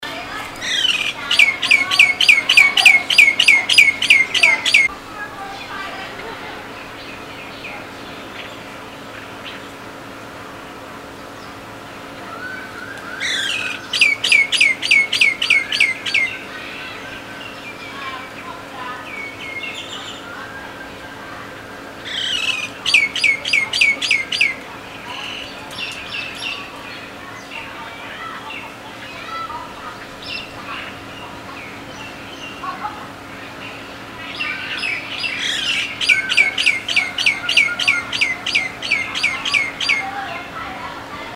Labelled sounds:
Common Myna (Acridotheres tristis)
- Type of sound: song
- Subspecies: tristis
- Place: Muang Sing Historical Park, Kanchanaburi, Thailand
- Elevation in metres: 50
- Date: 2012-01-27
- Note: Two birds singing back and forth